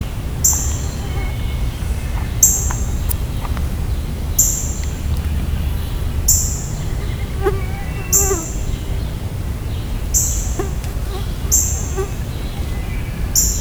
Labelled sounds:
Northern Cardinal (Cardinalis cardinalis)
- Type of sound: call
- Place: Glen Cove, Nassau, New York, United States
- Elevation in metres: 0
- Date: 2013-06-30 18:00